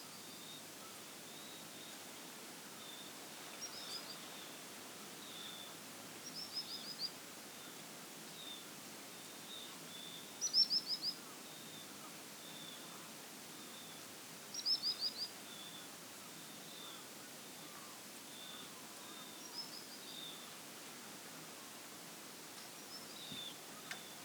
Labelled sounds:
Common Sandpiper (Actitis hypoleucos)